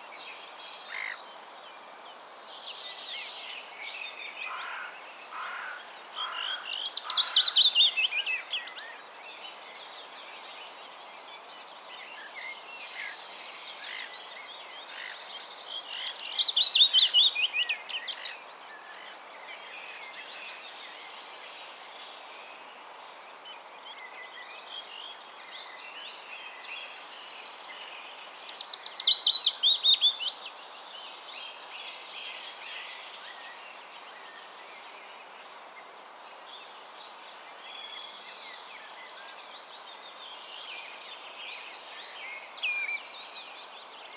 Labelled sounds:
Willow Warbler (Phylloscopus trochilus)
- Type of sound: song